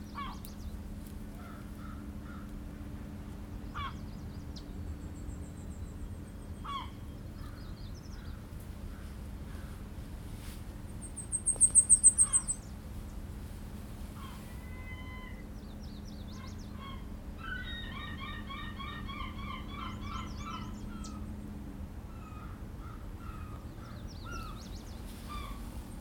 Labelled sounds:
Blackpoll Warbler (Setophaga striata)
- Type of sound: song